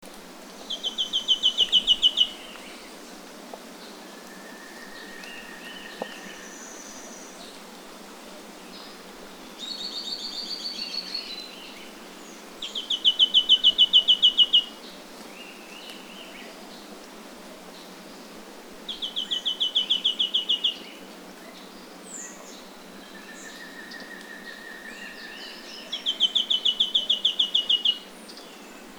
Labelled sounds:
Trilling Gnatwren (Ramphocaenus melanurus)
- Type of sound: song
- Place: São Miguel Arcanjo, São Paulo, Brazil
- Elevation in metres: 800
- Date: 2015-10-23 07:00
- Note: FCF01562 - Fonoteca Casa da Floresta